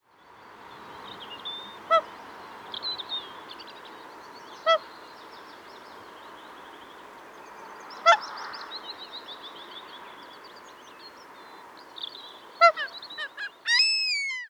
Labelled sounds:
Whooper Swan (Cygnus cygnus)
- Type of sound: call
- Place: Ulsváhke, Hamarøy, Nordland, Norway
- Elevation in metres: 220
- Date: 2021-06-08 16:40
- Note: Pair in breeding territory